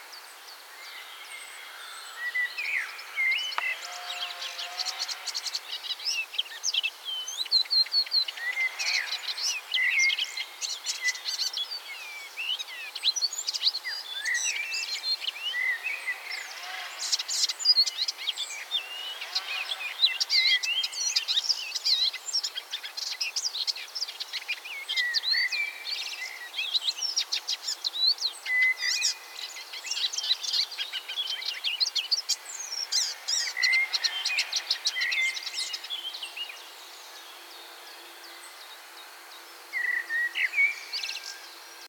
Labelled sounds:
Icterine Warbler (Hippolais icterina)
- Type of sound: song